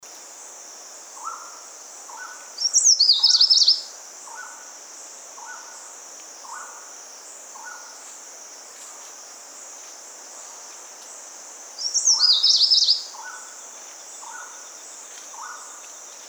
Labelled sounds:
Kloss's Leaf Warbler (Phylloscopus ogilviegranti)
- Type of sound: song
- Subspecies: klossi
- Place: east of Ho Tuyen Lam Lake, Dalat Plateau, Lam Ha District, Lâm Đồng, Vietnam
- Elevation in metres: 1650
- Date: 2014-03-08 10:29
- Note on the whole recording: Same bird as XC200955, XC200956